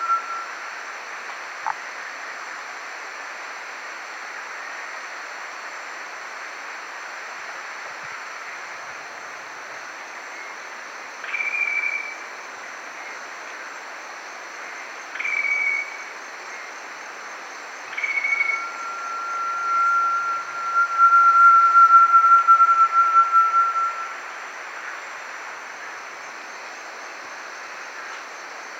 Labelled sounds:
Brazilian Tinamou (Crypturellus strigulosus)
- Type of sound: song